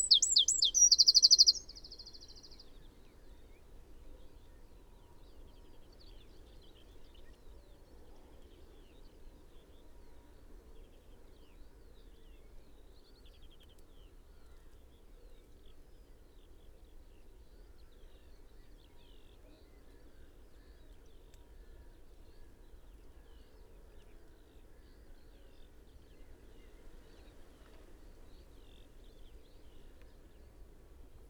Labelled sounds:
Eurasian Wren (Troglodytes troglodytes)
- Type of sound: song